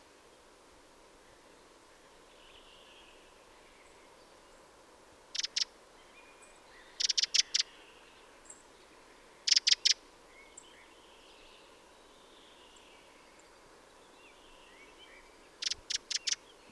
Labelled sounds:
Redwing (Turdus iliacus)